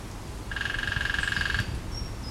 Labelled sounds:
Lesser Spotted Woodpecker (Dryobates minor)
- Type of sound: drumming
- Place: Vila Real, Vila Real, Portugal
- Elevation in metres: 500
- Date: 2017-03-13 14:00